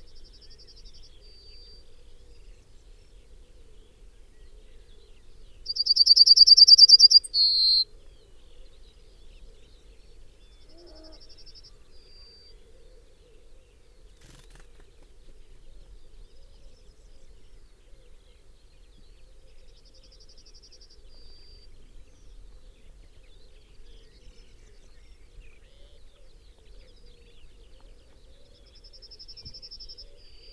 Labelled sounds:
Yellowhammer (Emberiza citrinella)
- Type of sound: song